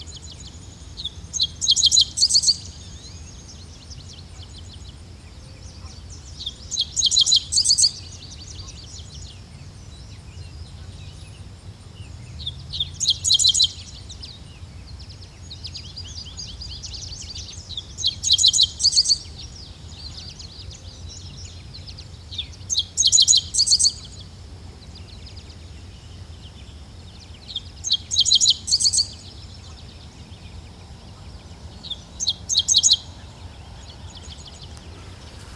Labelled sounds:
Dickcissel (Spiza americana)
- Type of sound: song